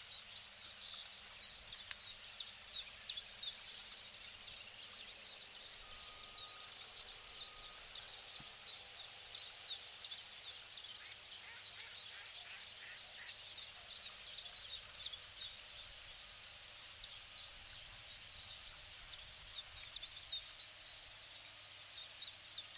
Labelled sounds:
Common Chiffchaff (Phylloscopus collybita)